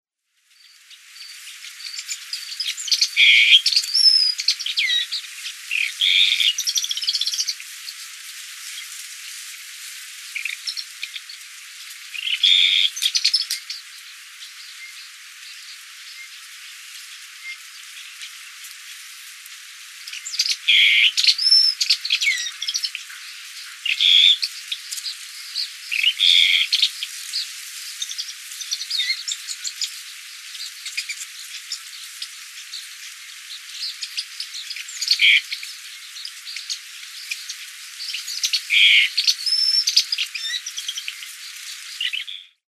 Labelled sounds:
Thick-billed Weaver (Amblyospiza albifrons)
- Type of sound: song
- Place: Karura Forest, Nairobi, Kenya
- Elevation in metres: 1675
- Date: 2012-02-04 10:00